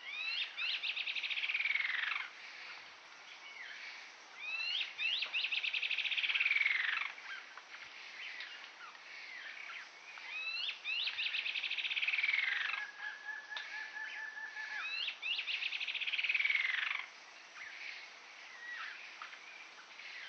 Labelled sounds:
Bluish-slate Antshrike (Thamnomanes schistogynus)